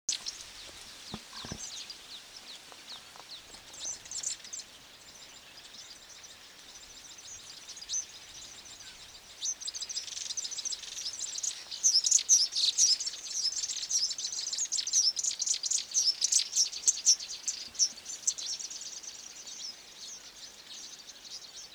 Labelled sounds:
Southern Red Bishop (Euplectes orix)
- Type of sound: imitation, song
- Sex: male
- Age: adult
- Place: dam with wall, Seven Dams Conservancy, Bloemfontein, Free State, South Africa
- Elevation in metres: 1400
- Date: 2024-02-03 09:00